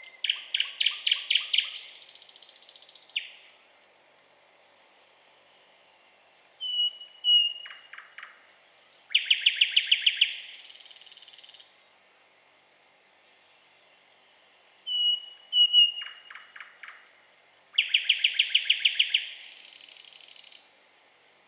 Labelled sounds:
Thrush Nightingale (Luscinia luscinia)
- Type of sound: song